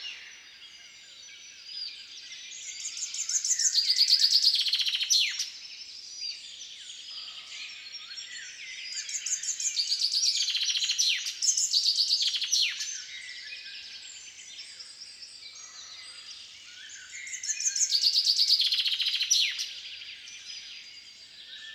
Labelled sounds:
Common Chaffinch (Fringilla coelebs)
- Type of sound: song